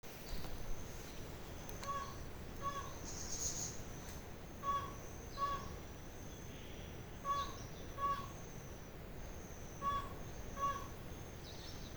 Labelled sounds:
Slaty-legged Crake (Rallina eurizonoides)
- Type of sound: song
- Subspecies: formosana
- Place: Wulai District, New Taipei City, Taiwan
- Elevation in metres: 500
- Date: 2023-03-24 16:24